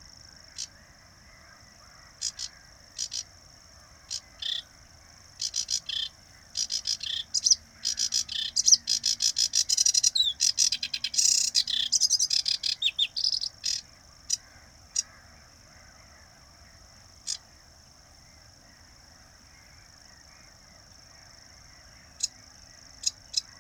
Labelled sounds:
Sedge Warbler (Acrocephalus schoenobaenus)
- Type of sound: song